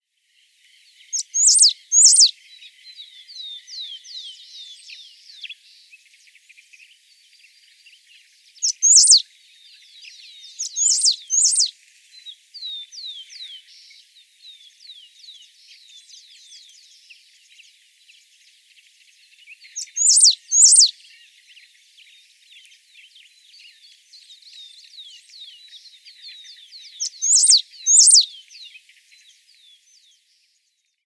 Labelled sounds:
Band-tailed Sierra Finch (Porphyrospiza alaudina)
- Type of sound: song
- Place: Petorca, Petorca, Región de Valparaíso, Chile
- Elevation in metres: 300
- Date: 2015-10-11 10:00